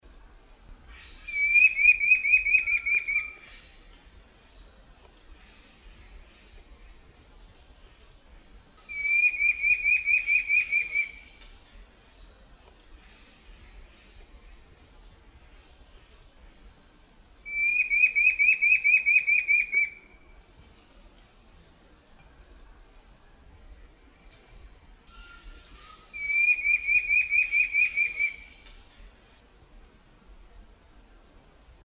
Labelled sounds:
Curve-billed Scythebill (Campylorhamphus procurvoides)
- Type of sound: call, song
- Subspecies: multostriatus
- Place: Carajás National Park - Parauapebas - Pará - Brasíl, Brazil
- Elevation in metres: 200
- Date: 2017-05-20 09:30